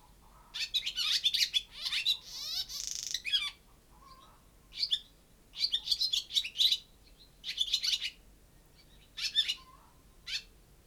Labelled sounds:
Barn Swallow (Hirundo rustica)
- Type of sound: song